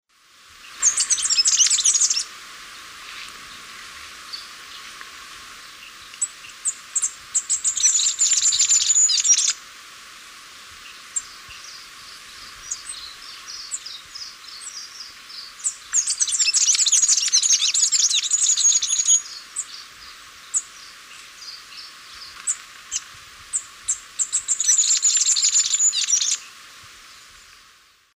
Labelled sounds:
Masked Flowerpiercer (Diglossa cyanea)
- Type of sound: song, calls
- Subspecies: cyanea
- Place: Pichincha: Yanacocha, Volcán Pichincha, Ecuador
- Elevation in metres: 3500